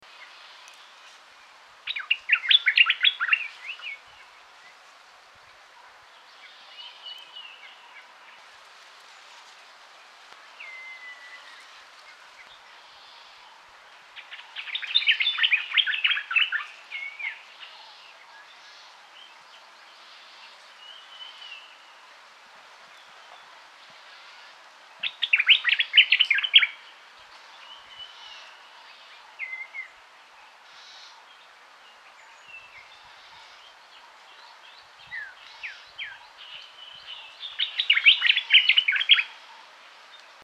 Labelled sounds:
Yellow-throated Bulbul (Pycnonotus xantholaemus)
- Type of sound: song
- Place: Nr Munnar (not exact location) Kannan Devan Hills, Idukki, Kerala, India
- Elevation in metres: 1500
- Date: 2016-02-04 12:12